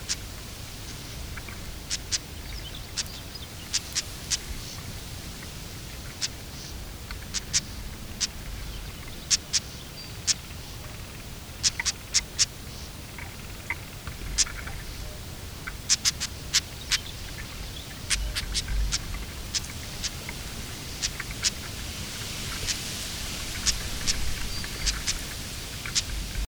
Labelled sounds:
Stejneger's Stonechat (Saxicola stejnegeri)
- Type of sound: call